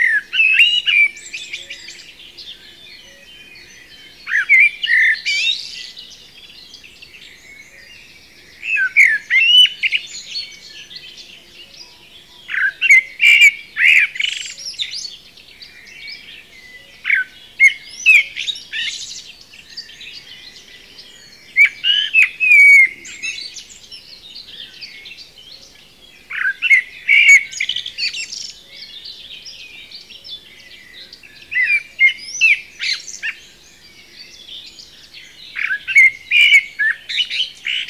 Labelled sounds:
Common Blackbird (Turdus merula)
- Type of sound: song